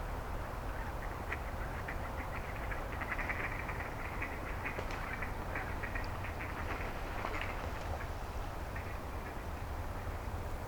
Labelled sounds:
Mallard (Anas platyrhynchos)
- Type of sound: call
- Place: Valley Forge National Historical Park, Montgomery County, Pennsylvania, United States
- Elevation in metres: 60
- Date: 2017-01-16 14:26